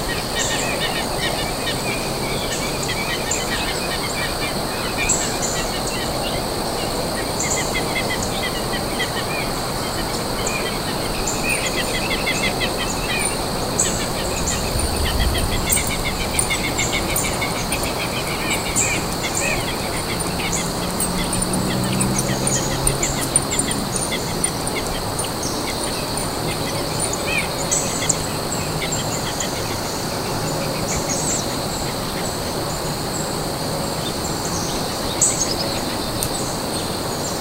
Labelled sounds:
Blue Jay (Cyanocitta cristata)
- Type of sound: call